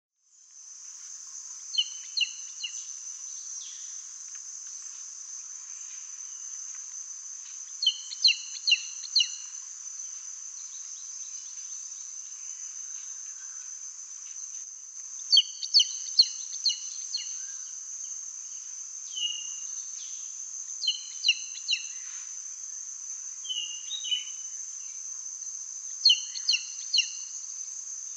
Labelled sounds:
Andaman Serpent Eagle (Spilornis elgini)
- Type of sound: call
- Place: Mount Harriet NP, South Andaman County, Andaman and Nicobar Islands, India
- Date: 2017-04-23 8:00